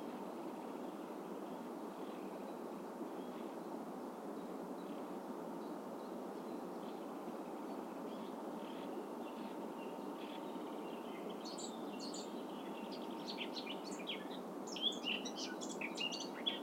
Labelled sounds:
Eurasian Blackcap (Sylvia atricapilla)
- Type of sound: song